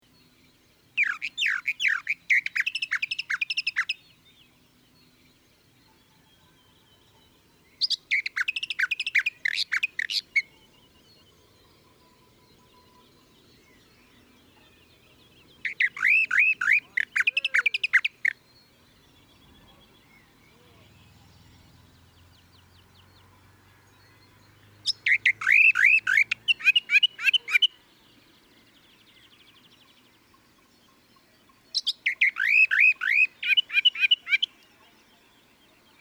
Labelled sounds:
Eastern Orphean Warbler (Curruca crassirostris)
- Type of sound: song
- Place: Lesbos Prefecture (near Antissa), North Aegean, Egeo, Greece
- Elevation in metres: 260
- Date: 2014-05-11 06:00